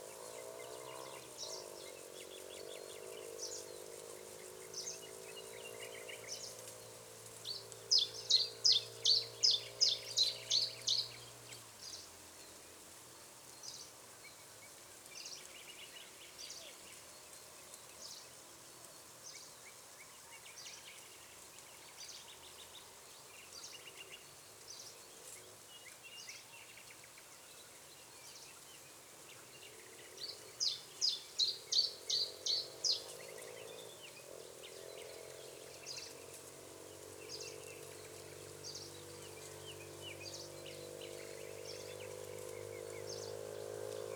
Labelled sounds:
Common Chiffchaff (Phylloscopus collybita)
- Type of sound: song